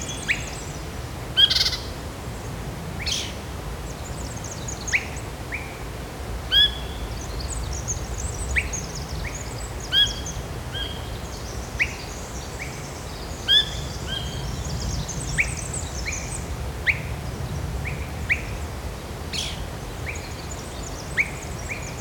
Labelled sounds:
Swainson's Thrush (Catharus ustulatus)